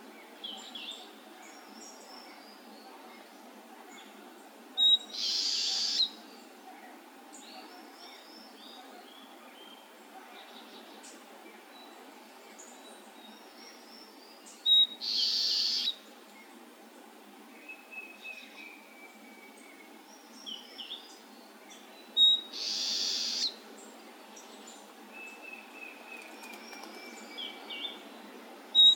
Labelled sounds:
Ochre-rumped Antbird (Drymophila ochropyga)
- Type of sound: song